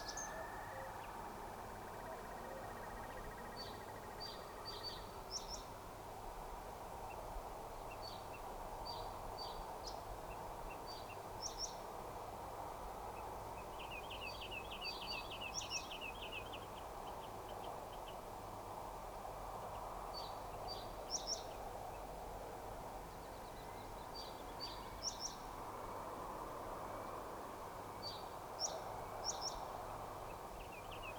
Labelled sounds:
Common Reed Bunting (Emberiza schoeniclus)
- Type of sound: song